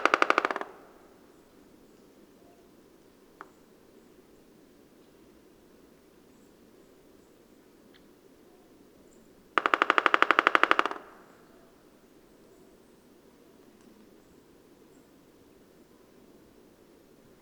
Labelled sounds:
Eurasian Three-toed Woodpecker (Picoides tridactylus)
- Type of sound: drumming